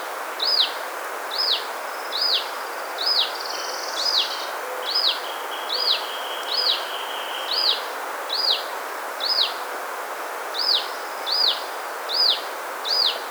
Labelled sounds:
Hutton's Vireo (Vireo huttoni)
- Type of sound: song
- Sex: male
- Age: adult
- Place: Foresthill, Placer County, California, United States
- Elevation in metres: 280
- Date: 2022-04-06 09:00
- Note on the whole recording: Singing from a sloping oak woodland. High pass filter (400Hz) applied